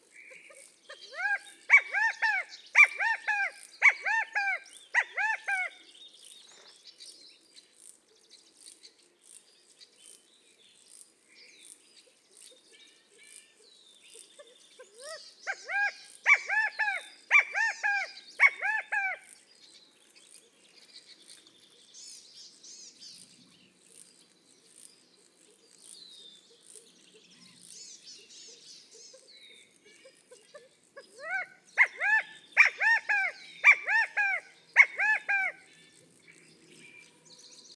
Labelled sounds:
California Quail (Callipepla californica)
- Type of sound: call